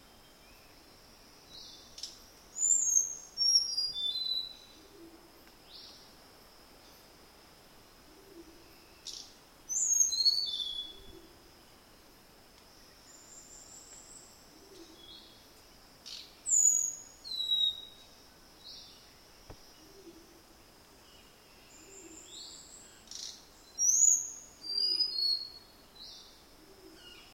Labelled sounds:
White-throated Jungle Flycatcher (Vauriella albigularis)
- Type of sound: song